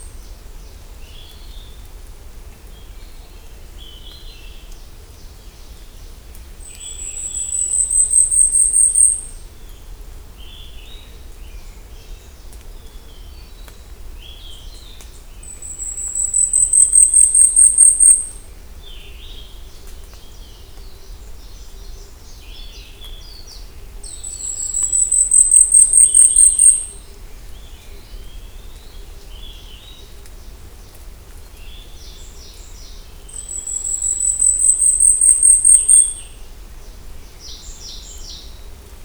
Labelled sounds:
Asian Stubtail (Urosphena squameiceps)
- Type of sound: song